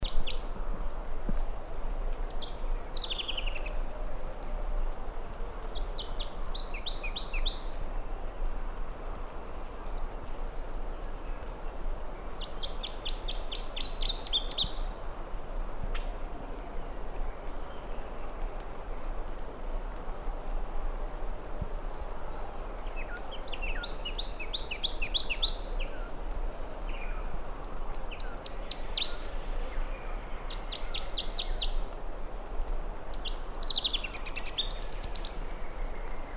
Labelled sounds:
Brown Woodland Warbler (Phylloscopus umbrovirens)
- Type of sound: song
- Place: Bale, Oromia, Ethiopia
- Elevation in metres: 2800
- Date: 2011-11-06 07:26